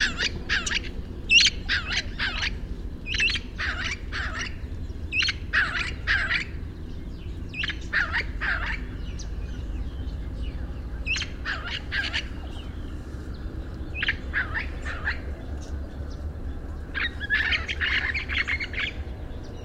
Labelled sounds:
Red-lored Amazon (Amazona autumnalis)
- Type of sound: flight call
- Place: Rancho Isla, Papantla, Veracruz, Mexico
- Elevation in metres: 180
- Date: 2017-01-22 07:30